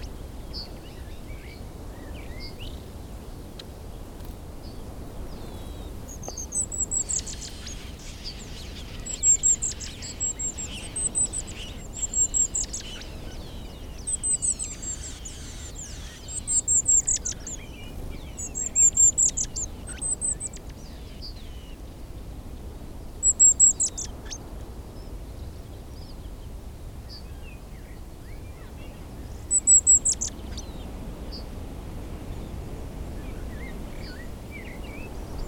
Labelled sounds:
Long-tailed Tit (Aegithalos caudatus)